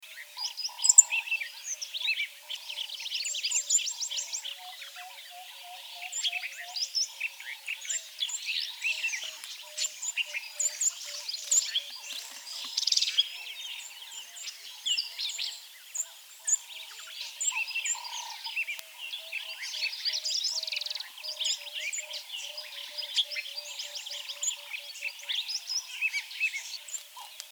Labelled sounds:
Pink-throated Twinspot (Hypargos margaritatus)
- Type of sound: call, song
- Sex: male
- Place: Mkhuze Game Reserve, Kwazulu-Natal, South Africa
- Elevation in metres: 120
- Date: 2019-11-06 06:10